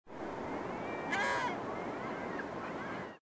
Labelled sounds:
Yellow-legged Gull (Larus michahellis)
- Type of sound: call
- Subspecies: atlantis
- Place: Montaña Clara, Lanzarote, Las Palmas, Canary Islands, Spain
- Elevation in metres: 200
- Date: 2020-01-18 06:00